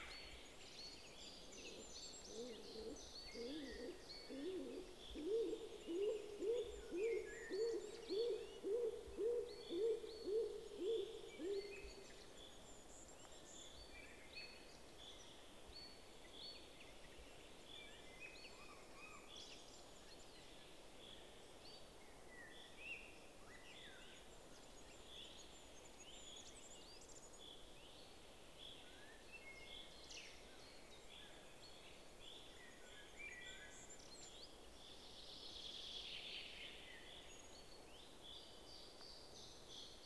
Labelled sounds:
Stock Dove (Columba oenas)
- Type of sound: song
- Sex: male
- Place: Gmina Szudziałowo (near Boratyńszczyzna), sokólski, podlaskie, Poland
- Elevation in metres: 190
- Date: 2016-04-30 15:00